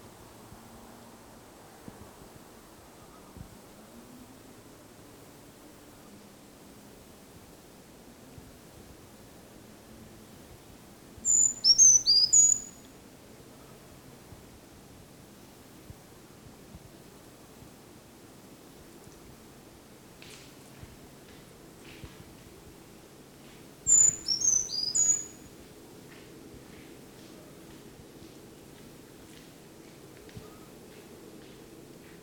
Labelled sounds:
Brown Creeper (Certhia americana)
- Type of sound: song